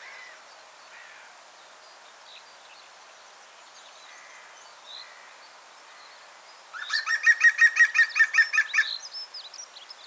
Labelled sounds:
European Green Woodpecker (Picus viridis)
- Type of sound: song